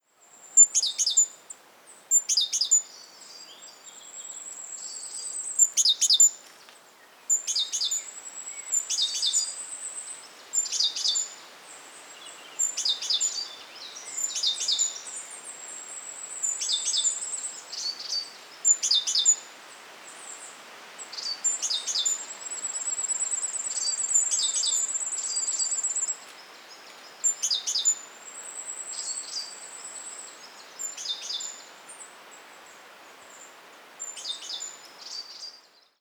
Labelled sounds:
Great Tit (Parus major)
- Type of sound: alarm call
- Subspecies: excelsus
- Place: Ain Soltane, Ghardimaou, Jendouba, Tunisia
- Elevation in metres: 900
- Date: 2016-02-23 17:45